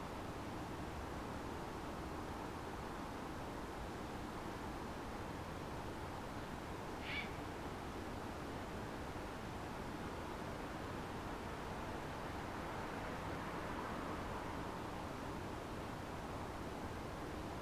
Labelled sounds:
Grey Heron (Ardea cinerea)